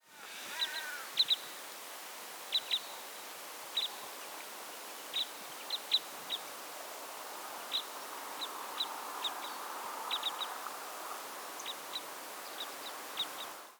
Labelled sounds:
Red Crossbill (Loxia curvirostra)
- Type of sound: flight call
- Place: Murat-sur-Vèbre, Tarn, Occitanie, France
- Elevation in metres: 1100
- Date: 2017-10-20 15:50
- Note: 2 birds in flight. High-pass filtered (1500Hz, 6dB)